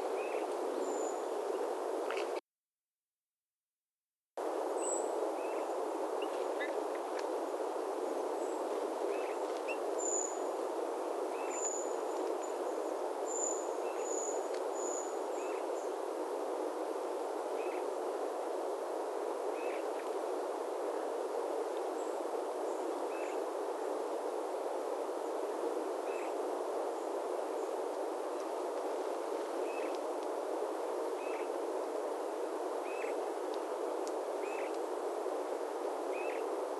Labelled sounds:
Eurasian Bullfinch (Pyrrhula pyrrhula)
- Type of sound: begging call